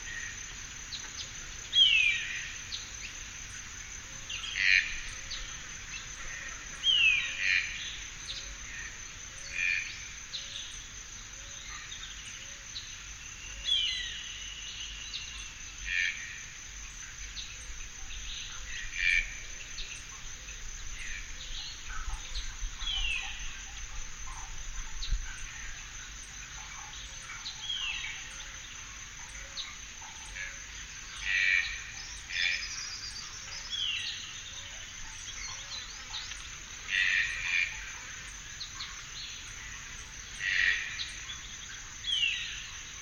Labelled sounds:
Crane Hawk (Geranospiza caerulescens)
- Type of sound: song